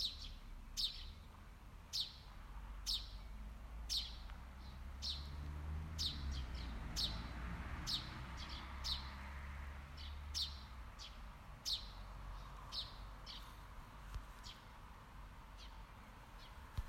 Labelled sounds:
Eurasian Tree Sparrow (Passer montanus)
- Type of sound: call